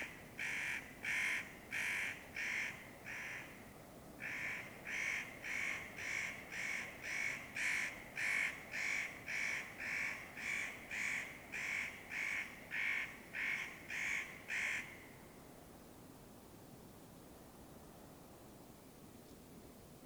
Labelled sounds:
Spotted Nutcracker (Nucifraga caryocatactes)
- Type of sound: call